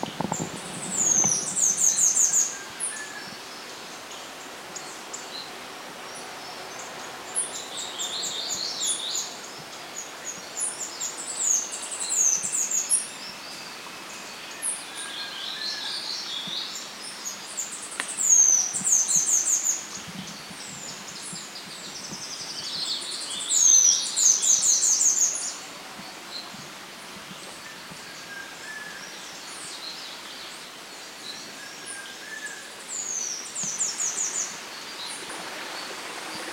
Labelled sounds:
Montane Woodcreeper (Lepidocolaptes lacrymiger)
- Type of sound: song